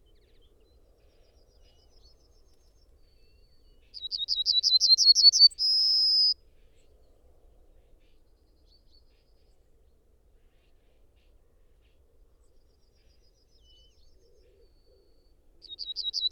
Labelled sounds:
Yellowhammer (Emberiza citrinella)
- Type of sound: song